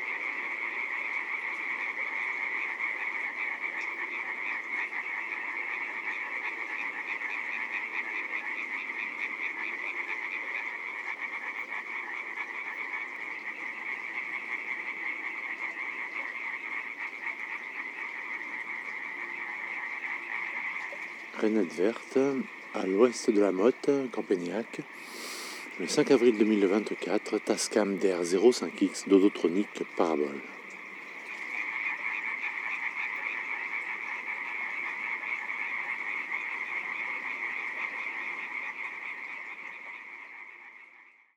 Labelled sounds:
Common Tree Frog (Hyla arborea)
- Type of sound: advertisement call